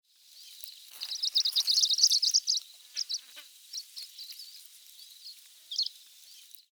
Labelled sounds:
Orange-breasted Waxbill (Amandava subflava)
- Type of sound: call
- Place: Chikuni, Bangweulu, Zambia
- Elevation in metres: 1200
- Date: 2020-07-22